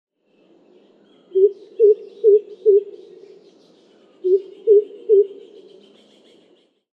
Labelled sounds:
Greater Coucal (Centropus sinensis)
- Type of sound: song
- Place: Kitulgala village area, Sri Lanka
- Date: 2016-03-21 9:00